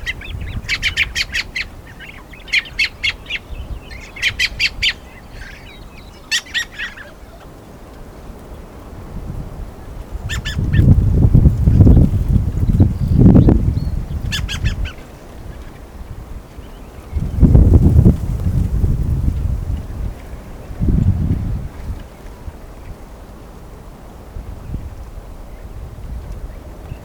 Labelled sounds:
Dusky Thrush (Turdus eunomus)